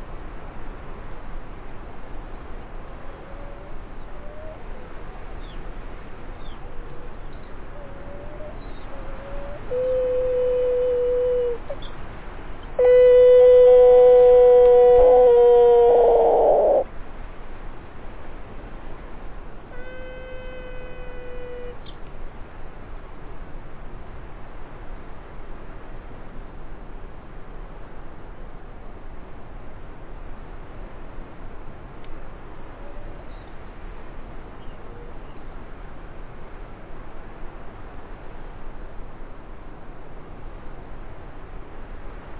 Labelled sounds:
Magenta Petrel (Pterodroma magentae)